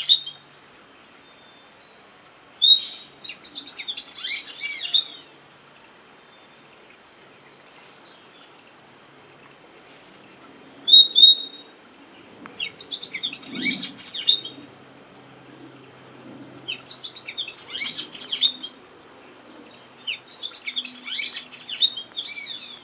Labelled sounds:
Purple-throated Euphonia (Euphonia chlorotica)
- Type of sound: song